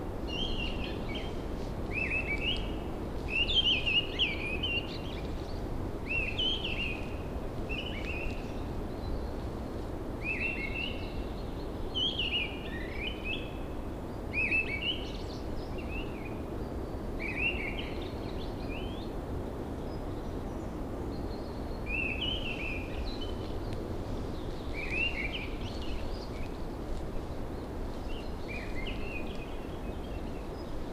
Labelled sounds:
Mistle Thrush (Turdus viscivorus)